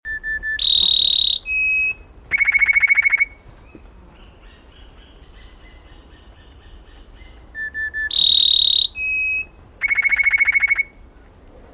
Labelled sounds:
Chestnut-breasted Wren (Cyphorhinus thoracicus)
- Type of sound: call
- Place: Paty Trail, Huanuco, Peru
- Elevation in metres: 2600
- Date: 2008-07-29 10:00